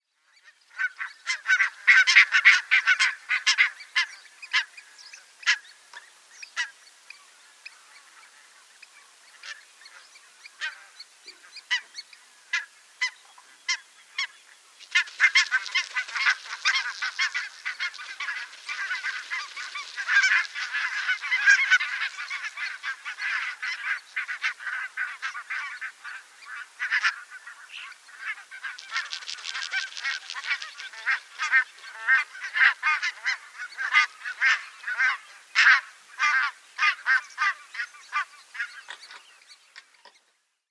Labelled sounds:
Barnacle Goose (Branta leucopsis)
- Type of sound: alarm call
- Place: Vega, Nordland, Norway
- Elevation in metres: 20
- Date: 2017-05-04 08:00